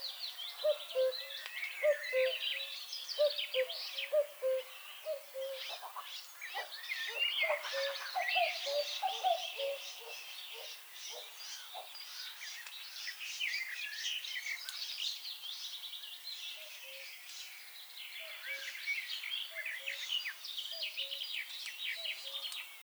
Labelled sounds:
Common Cuckoo (Cuculus canorus)